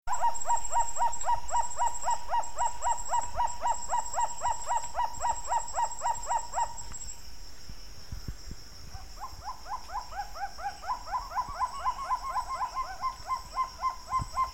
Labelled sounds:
Black-tailed Trogon (Trogon melanurus)
- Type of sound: song
- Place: Maynas, Loreto Region, Peru
- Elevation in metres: 110
- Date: 2013-07-22 08:26
- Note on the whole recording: Part of a much longer series. At least two birds vocalize out of a group of at least three, and possibly four individuals. This birds may be responding to whistled imitation given approximately 30 minutes previously from a location approximately 400 meters distant from the location where this recording was made. Weather: Clear Sky